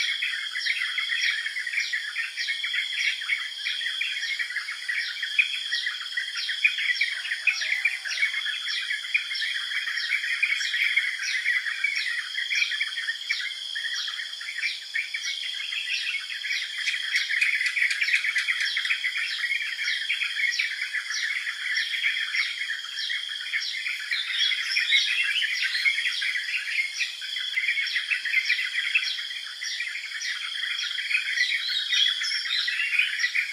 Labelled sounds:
Yellow-vented Bulbul (Pycnonotus goiavier)
- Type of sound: song